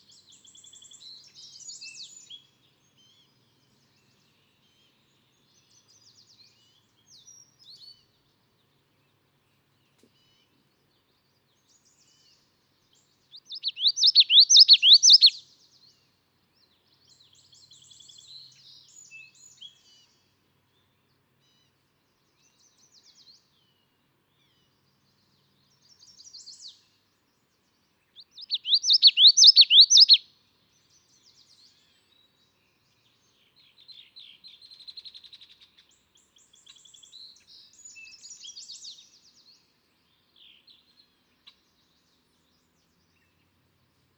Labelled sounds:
Common Yellowthroat (Geothlypis trichas)
- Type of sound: song